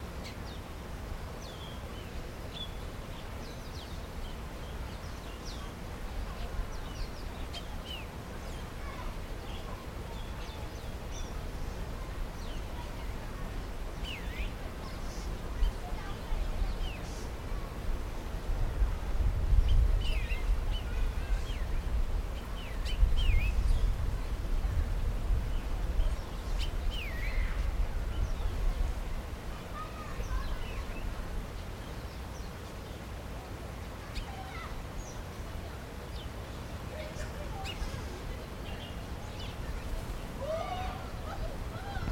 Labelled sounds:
Black Drongo (Dicrurus macrocercus)
- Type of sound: begging call
- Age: juvenile
- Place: Zhongzheng District (near Taipei), Taipei City, Taiwan
- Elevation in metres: 10
- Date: 2022-07-14 17:19